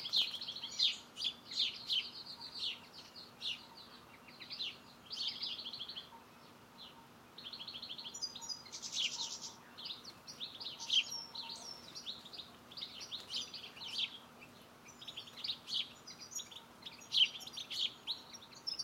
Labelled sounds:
House Sparrow (Passer domesticus)